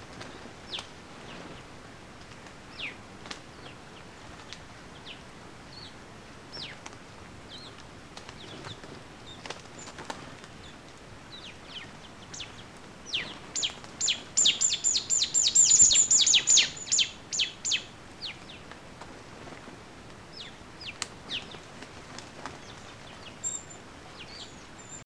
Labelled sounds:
Mountain Bulbul (Ixos mcclellandii)
- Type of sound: call